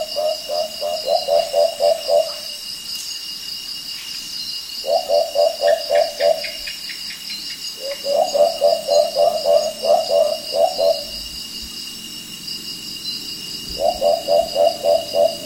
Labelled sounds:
Alor Boobook (Ninox plesseni)
- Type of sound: song